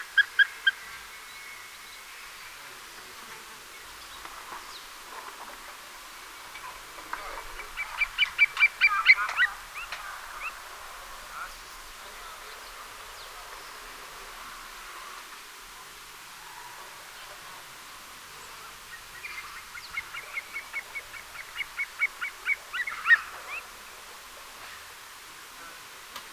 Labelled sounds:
White-tailed Eagle (Haliaeetus albicilla)
- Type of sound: flight call